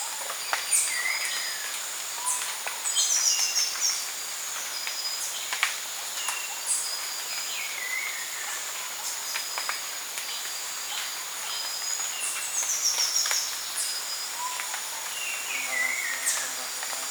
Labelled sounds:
Scarlet-and-white Tanager (Chrysothlypis salmoni)
- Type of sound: call, song
- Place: Rio Canandé Reserve, Esmeraldas, Ecuador
- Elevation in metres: 300
- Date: 2012-03-21 8:45
- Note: heard in the forest of Canande Reserve, high-pitched calls are the tanager, the melodic descending song, captured 3x in this recording is Slate-colored Grosbeak